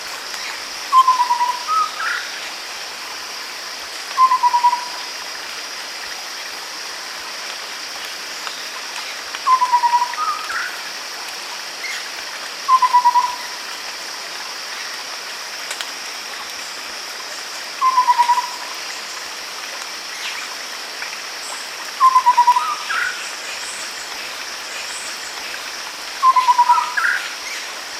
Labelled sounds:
Sri Lanka Scimitar Babbler (Pomatorhinus melanurus)
- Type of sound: duet, song
- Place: Thurusevana Road, Ratnapura, Sabaragamuwa Province, Sri Lanka
- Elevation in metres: 320
- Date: 2007-03-04 07:30
- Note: At least two birds up in trees along forest track above Koskulana River